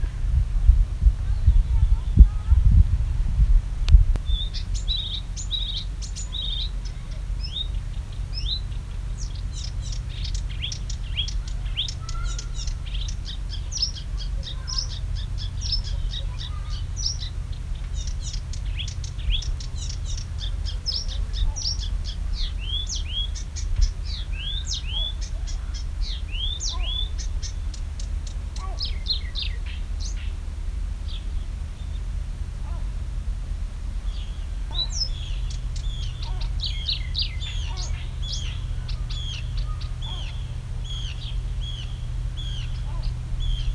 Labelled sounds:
Blyth's Reed Warbler (Acrocephalus dumetorum)
- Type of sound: song
- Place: Fedje, Fedje, Vestland, Norway
- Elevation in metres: 0
- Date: 2020-06-01 14:30
- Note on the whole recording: Bird singing from a big bush at the edge of a garden. I was not able to spot it. Sang guite a lot before it proably disappeared . A common white troat was near by. Same bird as XC573517